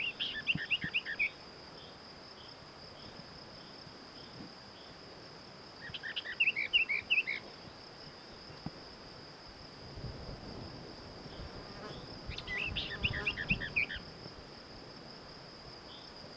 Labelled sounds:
Western Orphean Warbler (Curruca hortensis)
- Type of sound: song